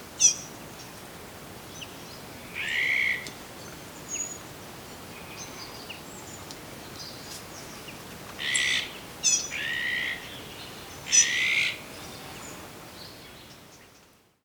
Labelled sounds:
Iberian Magpie (Cyanopica cooki)